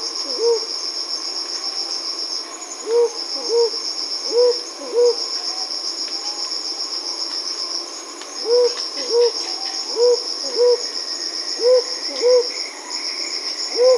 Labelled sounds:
Northern Boobook (Ninox japonica)
- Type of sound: song